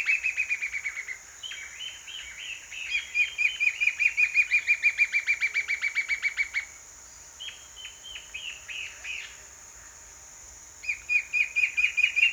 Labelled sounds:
Black-tailed Antbird (Myrmoborus melanurus)
- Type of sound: song